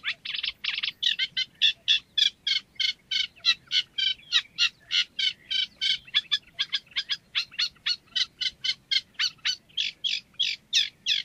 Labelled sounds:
Eurasian Reed Warbler (Acrocephalus scirpaceus)
- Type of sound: song